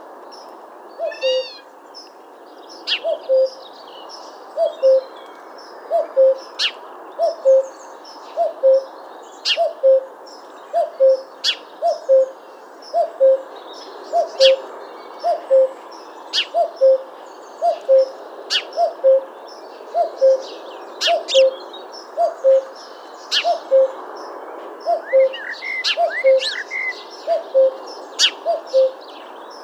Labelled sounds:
Common Cuckoo (Cuculus canorus)
- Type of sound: song
- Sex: male
- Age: adult
- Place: Ploërmel, Morbihan, Bretagne, France
- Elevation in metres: 50
- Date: 2023-04-21 21:00